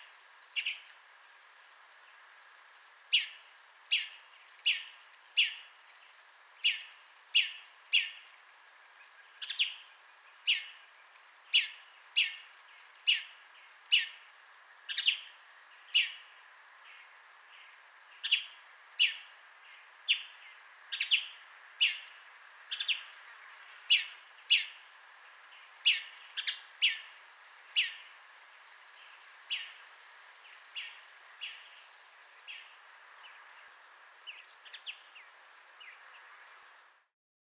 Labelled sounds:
Western Bluebird (Sialia mexicana)
- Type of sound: song